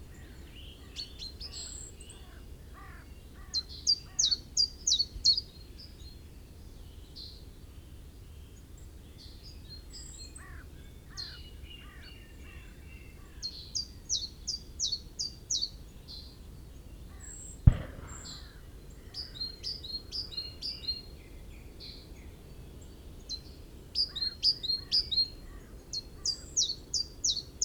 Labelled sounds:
Common Chiffchaff (Phylloscopus collybita)
- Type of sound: song